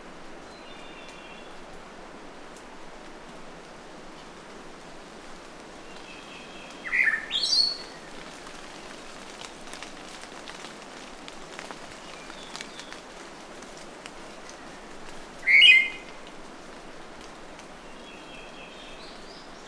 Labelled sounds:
Amami Thrush (Zoothera major)
- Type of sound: song